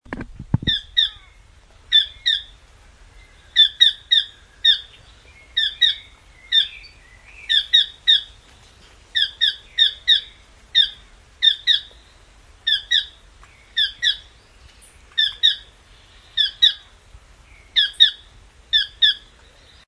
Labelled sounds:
Mouse-colored Tapaculo (Scytalopus speluncae)
- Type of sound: call
- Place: Taquaril - Petrópolis - RJ, Brazil
- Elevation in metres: 1000
- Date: 2006-09-28 08:00